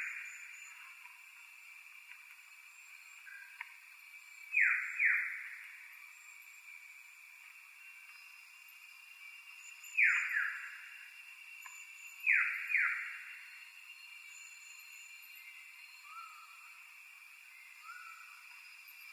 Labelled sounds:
Cayenne Jay (Cyanocorax cayanus)
- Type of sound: song